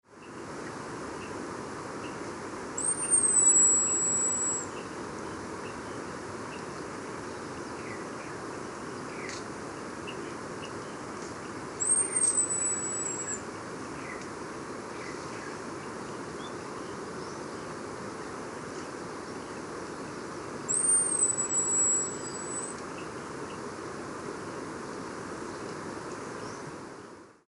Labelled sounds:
Barred Fruiteater (Pipreola arcuata)
- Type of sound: song
- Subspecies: arcuata
- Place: Morona-Santiago: Tambo de Ashilán, upper Río Upano, Ecuador
- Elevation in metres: 3150
- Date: 1993-02-17 07:15